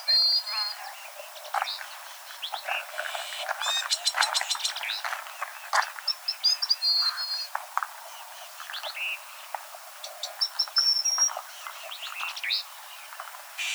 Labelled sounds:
Blue-capped Cordon-bleu (Uraeginthus cyanocephalus)
- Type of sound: song